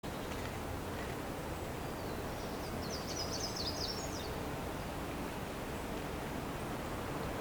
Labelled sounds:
Slate-throated Whitestart (Myioborus miniatus)
- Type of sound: song
- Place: Poás Volcano National Park, Poás, Alajuela, Costa Rica
- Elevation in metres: 2500
- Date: 2017-01-25 08:30